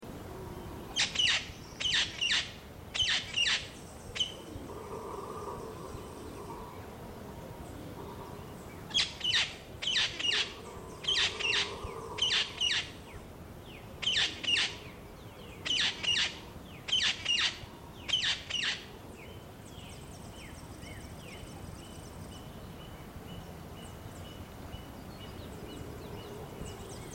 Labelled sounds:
Red-billed Parrot (Pionus sordidus)
- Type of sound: call
- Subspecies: sordidus
- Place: Guamitas, PN Henri Pittier, Aragua, Venezuela
- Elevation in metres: 800
- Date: 1985-05-10